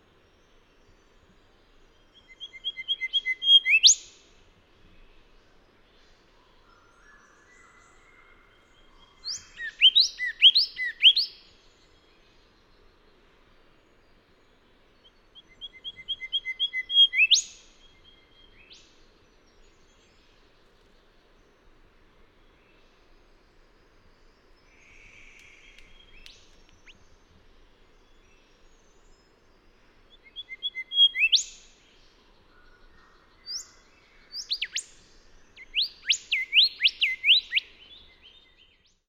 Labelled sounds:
Australian Golden Whistler (Pachycephala pectoralis)
- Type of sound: song